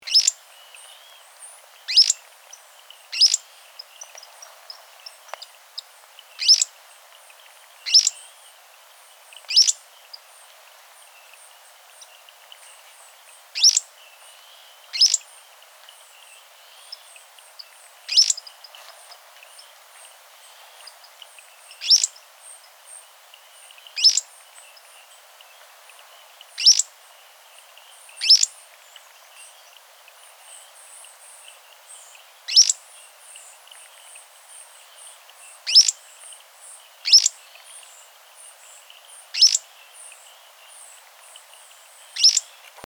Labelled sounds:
Tufted Tit-Tyrant (Anairetes parulus)
- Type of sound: dawn song
- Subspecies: aequatorialis
- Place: Acanama, Loja, Ecuador
- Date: 2007-12-20 05:50